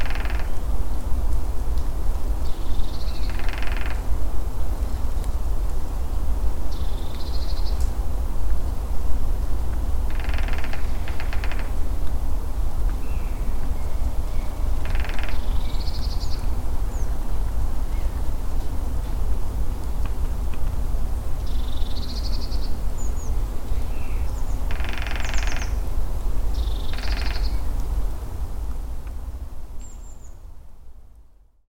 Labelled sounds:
Lesser Spotted Woodpecker (Dryobates minor)
- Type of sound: drumming